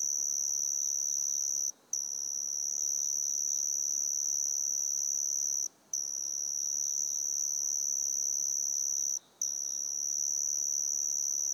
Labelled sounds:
Polionemobius taprobanense
- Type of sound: calling song